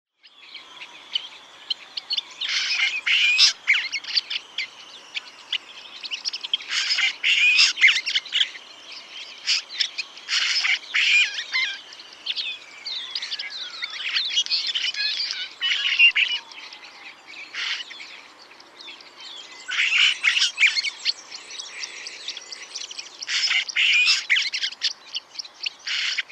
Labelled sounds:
Cape Sugarbird (Promerops cafer)
- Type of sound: song
- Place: Kirstenbosch Botanical Garden, Cape Town, Western Cape, South Africa
- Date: 2017-10-02 09:00